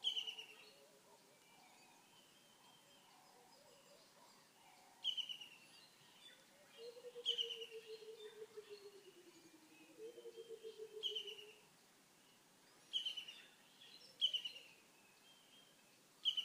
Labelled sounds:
Brown-hooded Kingfisher (Halcyon albiventris)
- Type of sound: call